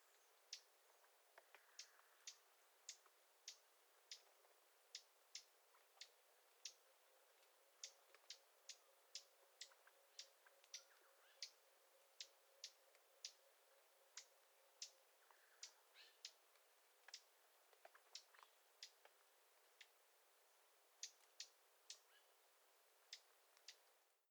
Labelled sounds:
Patagonian Sierra Finch (Phrygilus patagonicus)
- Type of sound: call